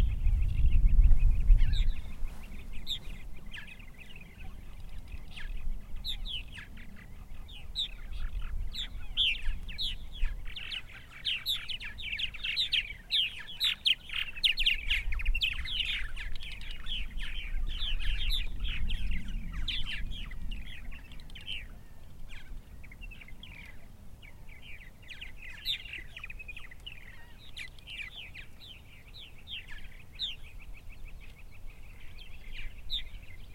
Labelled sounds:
Purple Martin (Progne subis)
- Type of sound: call